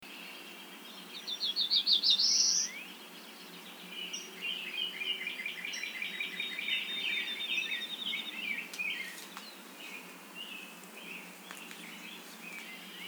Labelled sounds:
Black-throated Blue Warbler (Setophaga caerulescens)
- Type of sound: call, flight call, song
- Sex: male
- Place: Elsen's Hill, DuPage County, Illinois, United States
- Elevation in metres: 240
- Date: 2017-05-13 06:32
- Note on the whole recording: Very quiet songs and calls from an individual approximately 20 feet away. Flight calls at 1:07 and calls at 1:35